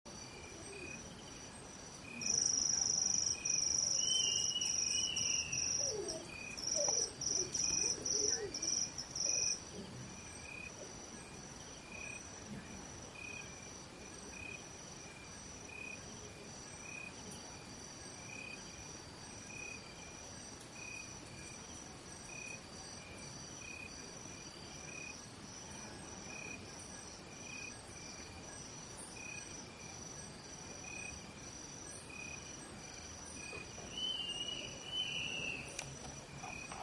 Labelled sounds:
Montane Nightjar (Caprimulgus poliocephalus)
- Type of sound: song
- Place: Karen, Nairobi, Kenya
- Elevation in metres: 1900
- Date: 2013-03-08 22:27